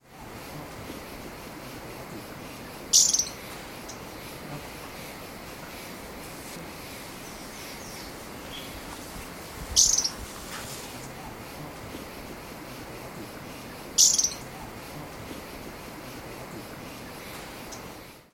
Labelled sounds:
Cinnamon Flycatcher (Pyrrhomyias cinnamomeus)
- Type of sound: song
- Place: San Isidro - Andes, Venezuela
- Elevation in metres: 3600